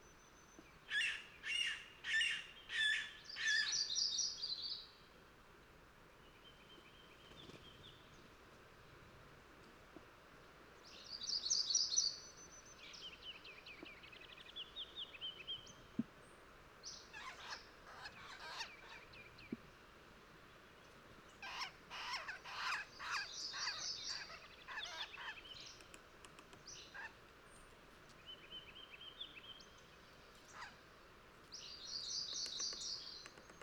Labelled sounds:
Red-breasted Sapsucker (Sphyrapicus ruber)
- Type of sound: call
- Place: John Prince Research Forest, Canada
- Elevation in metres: 750
- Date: 2022-05-13 07:00